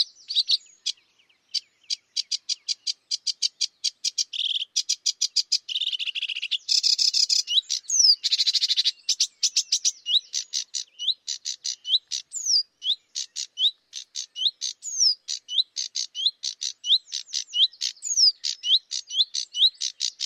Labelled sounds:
Sedge Warbler (Acrocephalus schoenobaenus)
- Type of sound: song